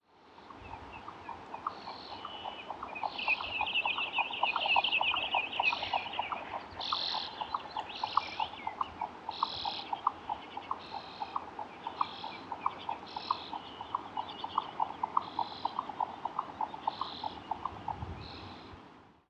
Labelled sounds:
Jack Snipe (Lymnocryptes minimus)
- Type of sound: song
- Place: Övre Soppero, Kiruna Municipality, Norrbottens län, Sweden
- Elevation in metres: 380
- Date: 2021-06-01 20:00